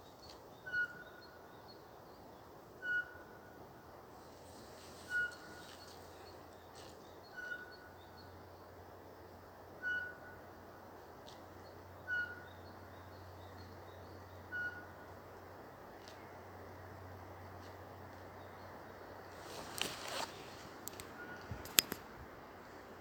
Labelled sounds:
Eurasian Pygmy Owl (Glaucidium passerinum)
- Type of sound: song